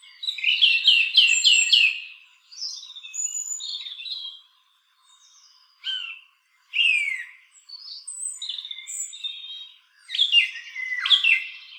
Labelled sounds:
Song Thrush (Turdus philomelos)
- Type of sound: song